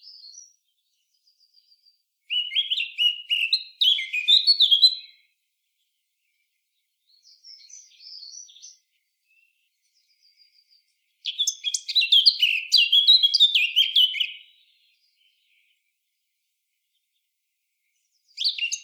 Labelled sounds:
Eurasian Blackcap (Sylvia atricapilla)